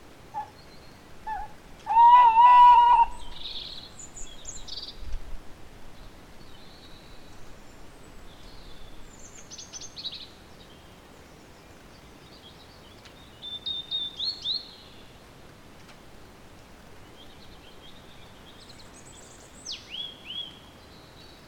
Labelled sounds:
Tawny Owl (Strix aluco)
- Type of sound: song